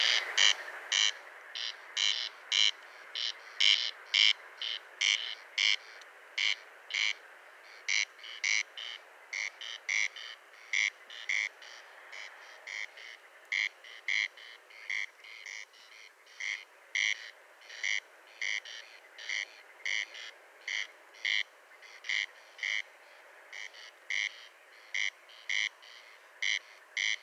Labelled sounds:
Corn Crake (Crex crex)
- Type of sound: song
- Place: Tiercé, Maine-et-Loire, Pays de la Loire, France
- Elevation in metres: 20
- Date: 2019-05-25 02:00